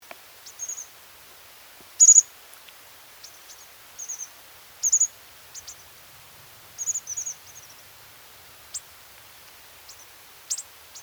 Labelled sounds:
American Bushtit (Psaltriparus minimus)
- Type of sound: call
- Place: Desatoya Range, Churchill County, Nevada, United States
- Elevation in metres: 2000
- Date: 2017-07-04 07:00
- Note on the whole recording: Family group foraging in pinyon-juniper forest, about 15ft from me